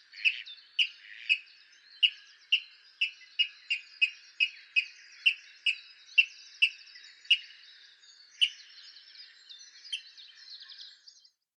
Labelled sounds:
Water Rail (Rallus aquaticus)